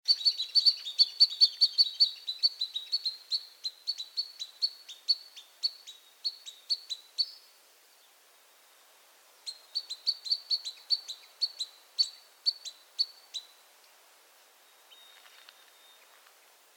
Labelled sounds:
Pygmy Nuthatch (Sitta pygmaea)
- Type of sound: call
- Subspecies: leuconucha
- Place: La Corona Arriba, Sierra San Pedro Martir, Baja California, Mexico
- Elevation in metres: 2300
- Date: 2001-06-15 07:40